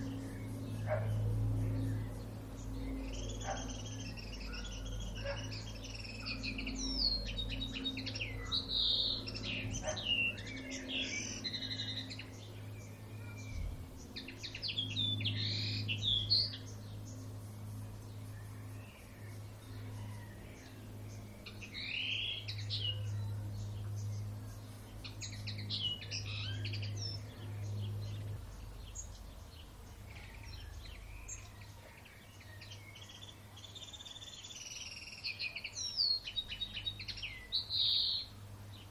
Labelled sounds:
Common Linnet (Linaria cannabina)